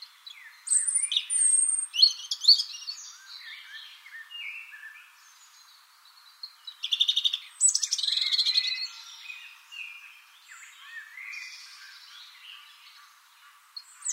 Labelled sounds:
European Robin (Erithacus rubecula)
- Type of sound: song